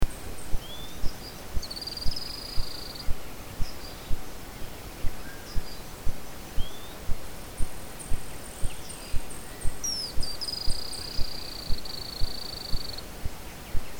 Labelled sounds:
Straneck's Tyrannulet (Serpophaga griseicapilla)
- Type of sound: song
- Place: Establecimiento Los Picazos, Tres Marias, Formosa, Argentina
- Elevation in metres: 60
- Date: 2013-10-05 11:00